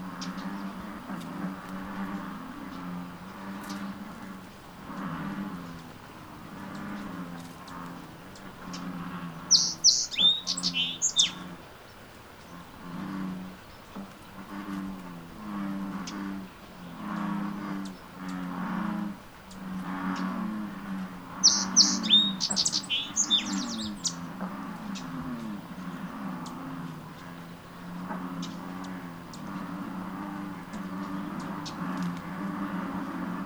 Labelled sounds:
Song Sparrow (Melospiza melodia)
- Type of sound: song